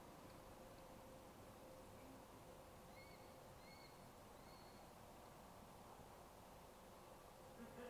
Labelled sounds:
Little Grebe (Tachybaptus ruficollis)
- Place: Great Britain (near Highbridge), Somerset, England, United Kingdom
- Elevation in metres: 10
- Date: 2020-08-08 23:30
- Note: Clear night but very humid, recording not modified